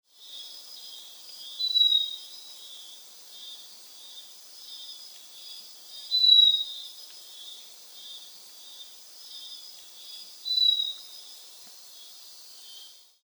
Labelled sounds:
Tawny-faced Gnatwren (Microbates cinereiventris)
- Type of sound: song
- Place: Reserva Las Tangaras, Mindo, Pichincha, Ecuador
- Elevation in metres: 1400
- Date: 2013-12-15 16:36